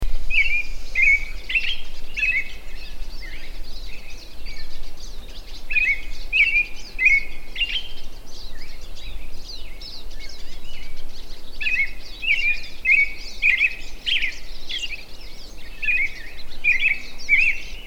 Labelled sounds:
American Robin (Turdus migratorius)
- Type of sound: song
- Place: Grand Mesa National Forest Visitor Center, Delta County, Colorado, United States
- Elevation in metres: 3100
- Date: 2014-05-28 16:05
- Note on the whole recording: Bird singing from thicket of spruce-fir across lake from visitor center. Signal amplified several dB